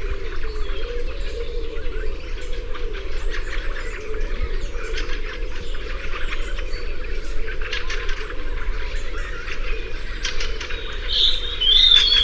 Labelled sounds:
Fieldfare (Turdus pilaris)